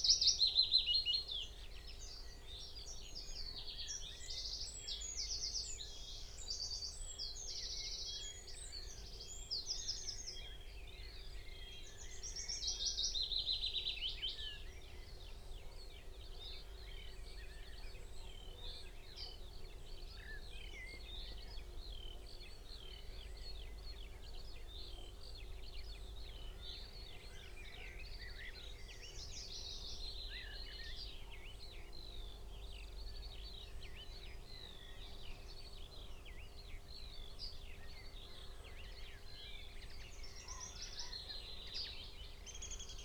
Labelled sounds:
Willow Warbler (Phylloscopus trochilus)